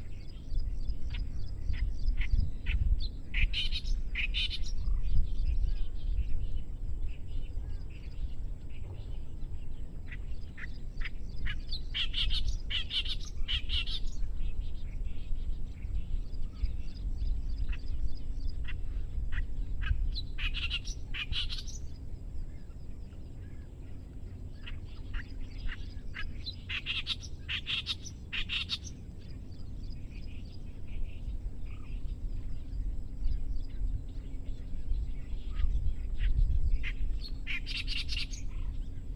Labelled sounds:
Clamorous Reed Warbler (Acrocephalus stentoreus)
- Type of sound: song